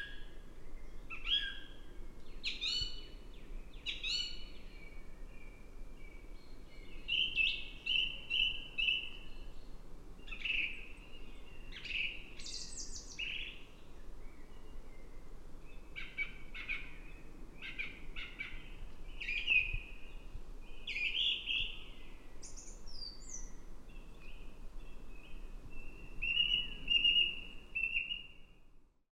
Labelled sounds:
Song Thrush (Turdus philomelos)
- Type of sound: song